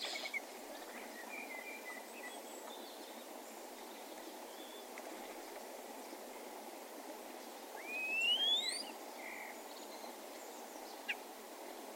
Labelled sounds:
Common Starling (Sturnus vulgaris)